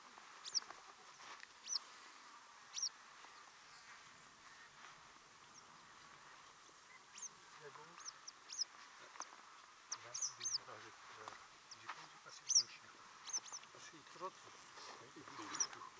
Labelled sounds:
Western Yellow Wagtail (Motacilla flava)
- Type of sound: flight call
- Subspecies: leucocephala
- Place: Durgun, Khovd, Mongolia
- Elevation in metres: 1200
- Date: 2022-09-03 09:00